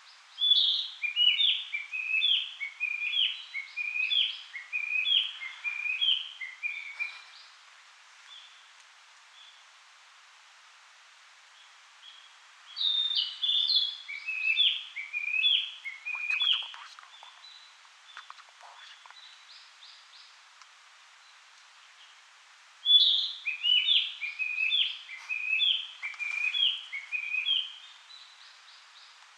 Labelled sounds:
Narcissus Flycatcher (Ficedula narcissina)
- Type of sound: song